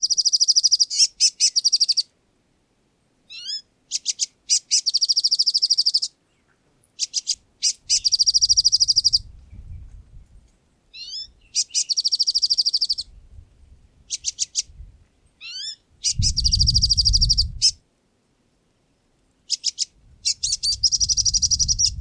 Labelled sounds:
Cuban Gnatcatcher (Polioptila lembeyei)
- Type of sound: song
- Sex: male
- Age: adult
- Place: Quiñones, Rafael Freyre, Holguín, Cuba
- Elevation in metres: 60
- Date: 2021-04-30 12:30